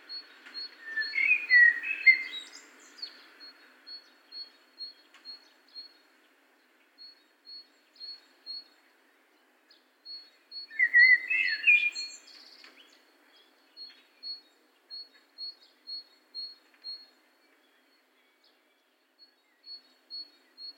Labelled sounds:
Common Blackbird (Turdus merula)
- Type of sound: song